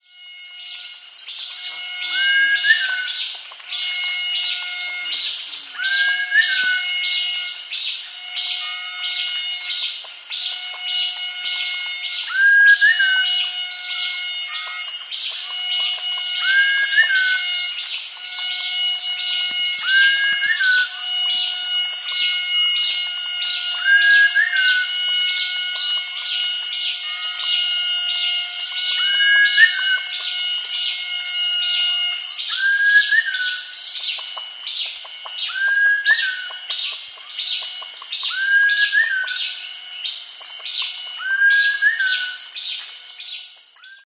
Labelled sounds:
Large Wren-Babbler (Turdinus macrodactylus)
- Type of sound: song
- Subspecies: macrodactylus
- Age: adult
- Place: Mersing (near Kahang), Johor, Malaysia
- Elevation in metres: 260
- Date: 2017-06-18 10:30